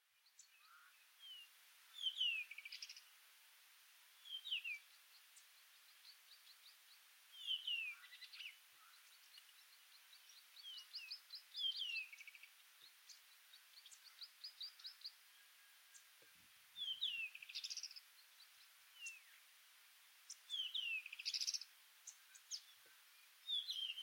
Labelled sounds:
Black Scrub Robin (Cercotrichas podobe)
- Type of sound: song
- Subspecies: podobe
- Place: Toubab Dialaw, Thiès, Senegal
- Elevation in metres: 20
- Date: 2016-04-15 07:30
- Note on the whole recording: Same bird as XC312731 and XC312732